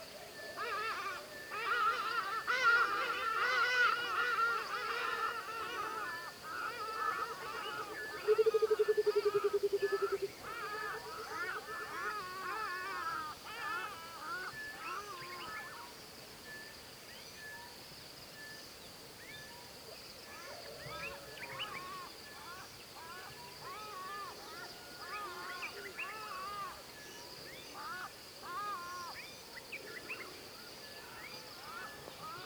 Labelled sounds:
White-browed Coucal (Centropus superciliosus)
- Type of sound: song